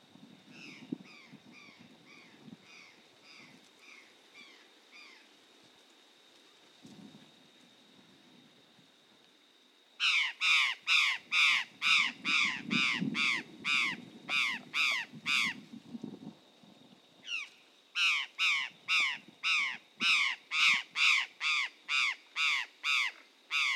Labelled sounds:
Curl-crested Jay (Cyanocorax cristatellus)